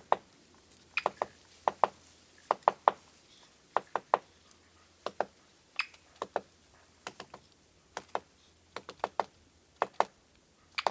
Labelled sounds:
Black-backed Woodpecker (Picoides arcticus)